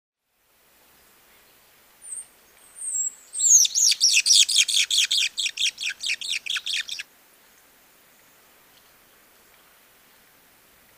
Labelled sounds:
California Towhee (Melozone crissalis)
- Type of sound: call
- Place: Monument Rd and nearby trails, Tijuana River Valley, San Diego, California, United States
- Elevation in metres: 10
- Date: 2019-08-11 07:31
- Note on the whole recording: interaction call and faint seeps